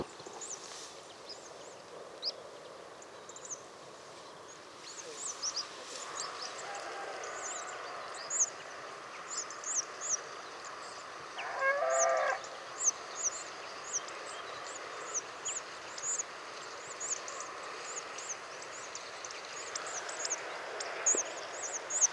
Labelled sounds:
Hawfinch (Coccothraustes coccothraustes)
- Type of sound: flight call
- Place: Biscarrosse, Landes, Nouvelle-Aquitaine, France
- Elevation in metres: 20
- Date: 2019-10-27 08:00